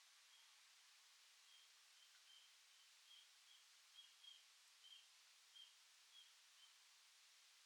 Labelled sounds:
Little Ringed Plover (Charadrius dubius)
- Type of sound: nocturnal flight call
- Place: Nijmegen, Nijmegen, Gelderland, Netherlands
- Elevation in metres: 30
- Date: 2020-07-15 03:39